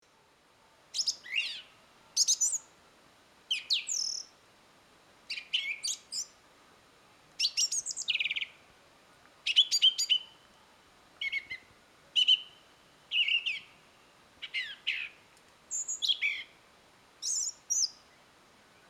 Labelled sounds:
Song Thrush (Turdus philomelos)
- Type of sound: song
- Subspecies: philomelos
- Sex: male
- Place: Toky, Pidvolochys'kyi district, Ternopil's'ka oblast, Ukraine
- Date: 2019-03-28 06:37